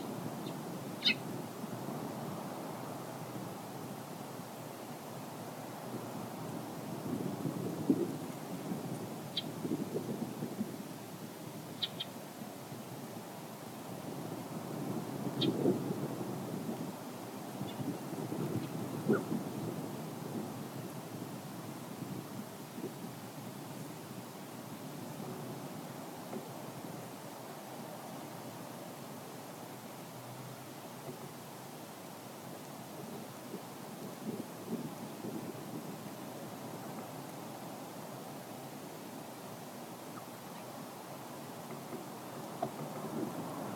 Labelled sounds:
Eurasian Tree Sparrow (Passer montanus)
- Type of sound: call